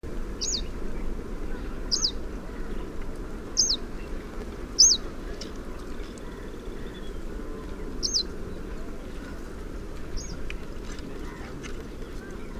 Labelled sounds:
Brooks's Leaf Warbler (Phylloscopus subviridis)
- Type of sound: call
- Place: Bharatpur Bird Sanctuary (near Bharatpur), Bharatpur, Rajasthan, India
- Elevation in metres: 170
- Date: 2002-03-05 15:00